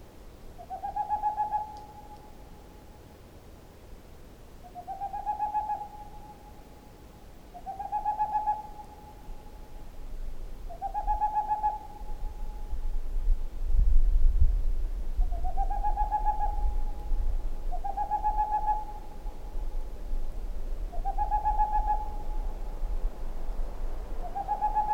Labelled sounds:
Boreal Owl (Aegolius funereus)
- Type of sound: song